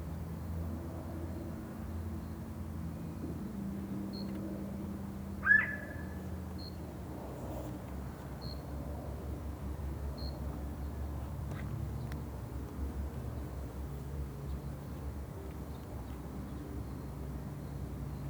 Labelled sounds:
Elegant Quail (Callipepla douglasii)
- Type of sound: call
- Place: Privanzas Los Mochis Ahome, Sinaloa, Mexico
- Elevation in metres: 10
- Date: 2019-09-09 08:00
- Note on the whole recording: Moto g5Plus con app Recforge II